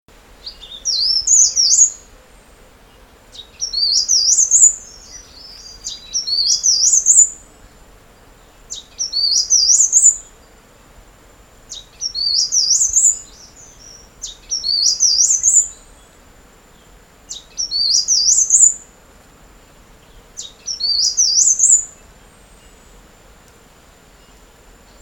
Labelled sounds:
Rote Leaf Warbler (Phylloscopus rotiensis)
- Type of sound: call, song
- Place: Daurendale, Roti Island, Indonesia
- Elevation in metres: 30
- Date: 2014-03-31 11:30